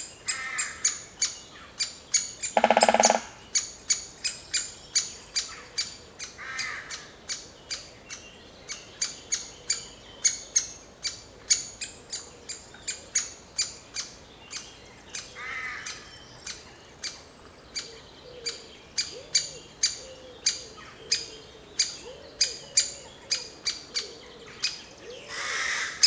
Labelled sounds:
Great Spotted Woodpecker (Dendrocopos major)